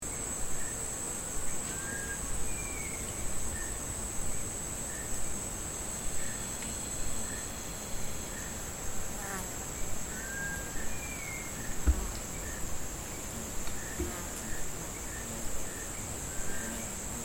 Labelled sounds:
Fire-crested Alethe (Alethe castanea)
- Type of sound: song
- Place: Lobeke National park, Gran Savanna camp, Cameroon
- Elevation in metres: 400
- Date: 2019-03-14 17:30
- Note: Same male as XC492368